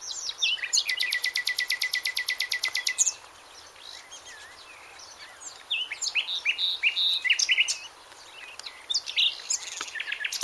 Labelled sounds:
Common Nightingale (Luscinia megarhynchos)
- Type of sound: song